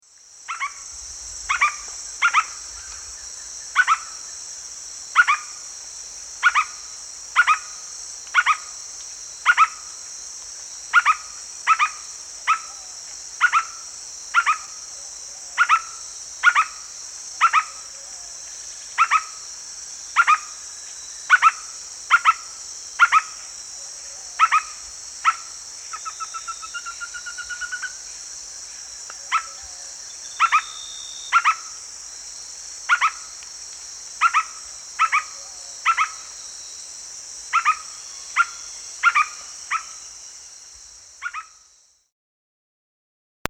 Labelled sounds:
Plumbeous Antbird (Myrmelastes hyperythrus)
- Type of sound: song
- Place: Sabalillo, Loreto, Peru
- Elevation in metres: 100